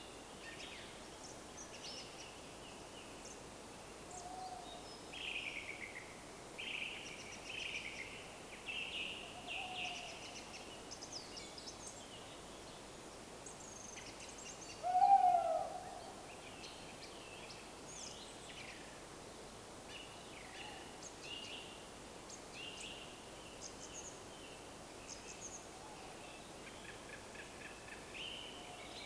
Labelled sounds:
Tawny Owl (Strix aluco)
- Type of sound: song